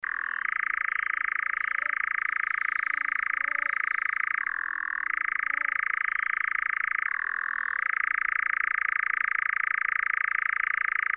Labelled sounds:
European Nightjar (Caprimulgus europaeus)
- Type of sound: song
- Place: Lappeenranta, Lappeenranta, South Karelia, Finland
- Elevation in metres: 60
- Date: 2011-06-12 02:00